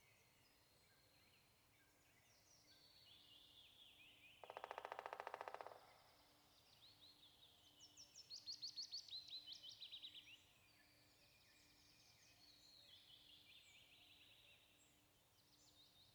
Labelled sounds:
Common Cuckoo (Cuculus canorus)
- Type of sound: song